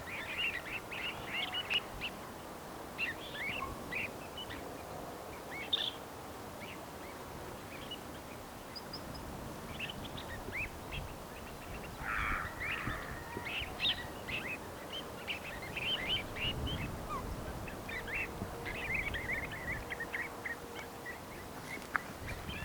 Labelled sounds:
Dunlin (Calidris alpina)
- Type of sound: call
- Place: Santa Maria (near Tavira), Tavira, Faro, Portugal
- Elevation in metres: 0
- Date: 2019-12-04 10:18